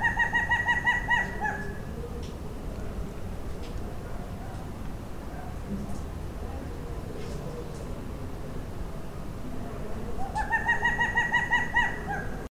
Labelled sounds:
Koepcke's Screech Owl (Megascops koepckeae)
- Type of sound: song